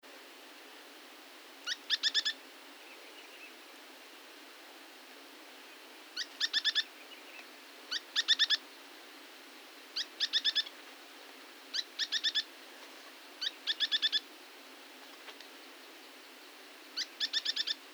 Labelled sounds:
Spix's Spinetail (Synallaxis spixi)
- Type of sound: song
- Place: Parna Caparaó, Alto Caparaó, Minas Gerais, Brazil
- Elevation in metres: 1860
- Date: 2016-10-30 08:00